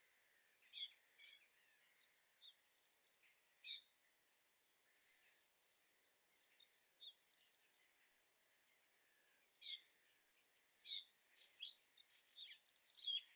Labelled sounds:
Bluethroat (Luscinia svecica)
- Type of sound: song